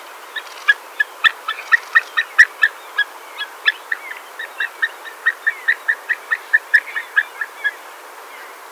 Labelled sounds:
White-tailed Eagle (Haliaeetus albicilla)
- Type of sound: flight call
- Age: adult
- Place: TISNES, TROMSØ, Norway
- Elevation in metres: 0
- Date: 2020-04-08 13:30
- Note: Mixpre3 II & Telinga MK2 directed to 3 flying birds overhead. Full gain 32 bit float file and then normalized in Audition and further edit in Audicity